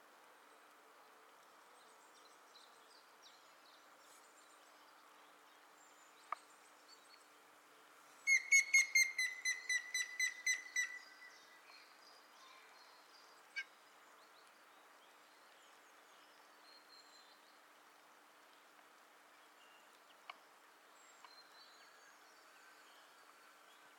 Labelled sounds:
Grey-headed Woodpecker (Picus canus)
- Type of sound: song